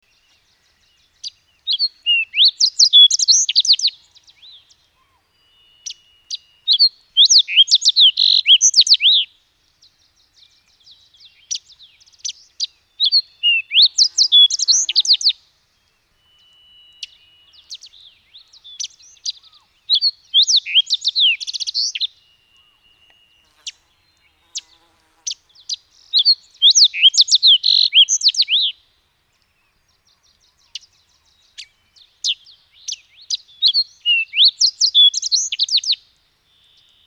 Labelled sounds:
Sooty Fox Sparrow (Passerella unalaschcensis)
- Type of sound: song
- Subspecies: insularis
- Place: Roslyn Creek, Chiniak Highway, Kodiak Island, Alaska, United States
- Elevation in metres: 10
- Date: 2013-06-16 12:00
- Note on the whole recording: natural vocalization; song from a bird perched mid-way up a large Sitka spruce in mixed spruce-willow forest